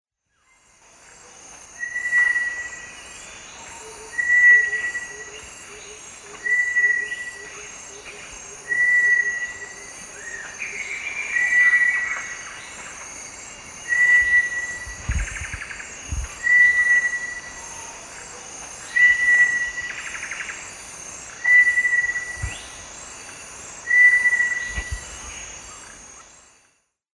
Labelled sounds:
Cinereous Tinamou (Crypturellus cinereus)
- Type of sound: song
- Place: Sucumbíos: 'La Selva Jungle Lodge', n bank Río Napo, Ecuador
- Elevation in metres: 220